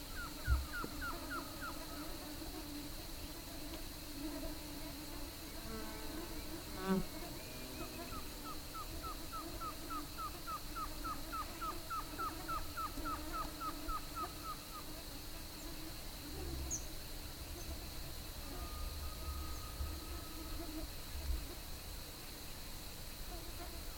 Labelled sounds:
Green-backed Trogon (Trogon viridis)